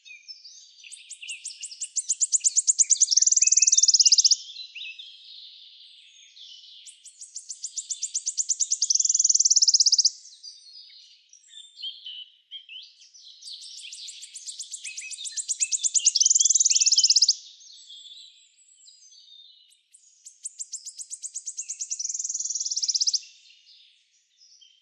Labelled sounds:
Wood Warbler (Phylloscopus sibilatrix)
- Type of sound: song